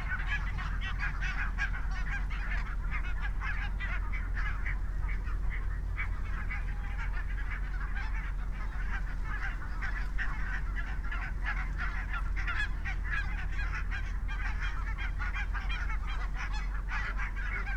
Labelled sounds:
Barnacle Goose (Branta leucopsis)